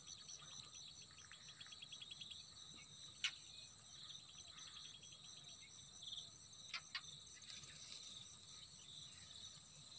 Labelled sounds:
European Roller (Coracias garrulus)
- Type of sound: call
- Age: adult
- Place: Anjanvel lighthouse, Peth Anjanwel, Ratnagiri, Maharashtra, India
- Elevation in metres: 90
- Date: 2022-10-08 10:30
- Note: An individual perched on cable over grassy plateau. Quite bold bird, allowed me go as closer as 15-20 ft. hunt 3-4 times diving down to dense green grass amd took some caterpillars and crickets